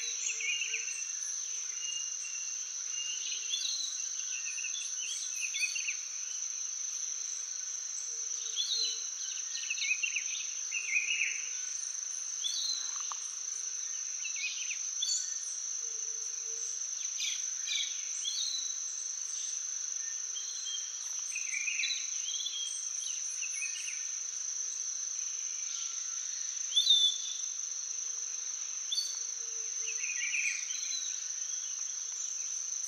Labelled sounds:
Piratic Flycatcher (Legatus leucophaius)
- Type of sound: song